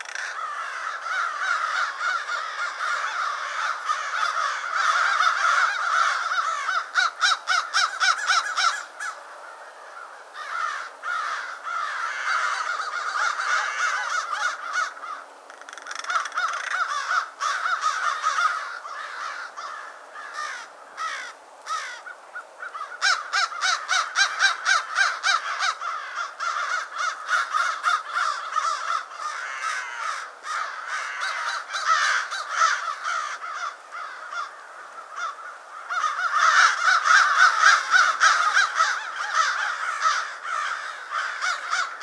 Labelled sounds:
American Crow (Corvus brachyrhynchos)
- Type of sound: call